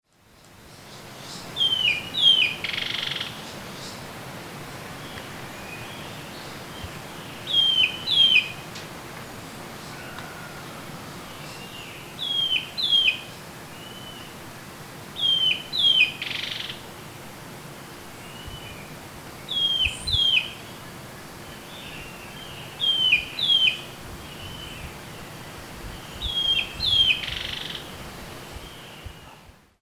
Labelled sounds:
Eastern Woodhaunter (Automolus subulatus)
- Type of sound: song
- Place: Loreto: between Iquitos and mouth of Río Napo, Peru
- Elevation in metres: 100